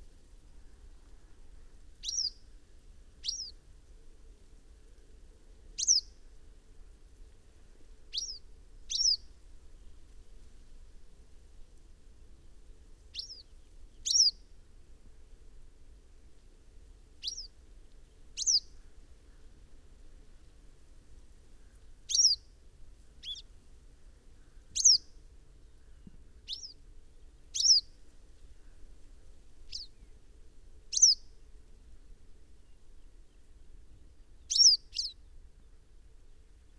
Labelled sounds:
Western Yellow Wagtail (Motacilla flava)